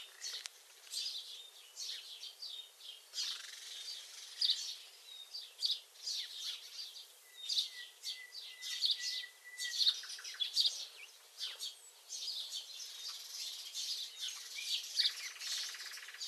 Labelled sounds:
House Sparrow (Passer domesticus)